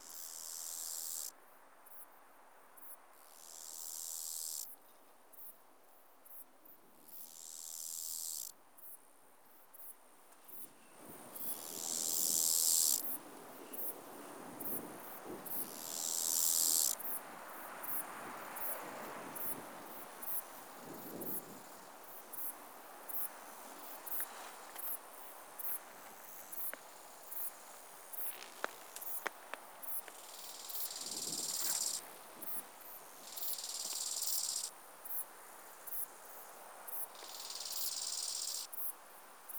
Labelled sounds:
Stenobothrus nigromaculatus
- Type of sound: calling song
- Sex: male
- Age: adult
- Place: Lozere, Causse Mejean, 2013-08-28 loc.1, France
- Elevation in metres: 1035
- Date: 2013-08-28 13:00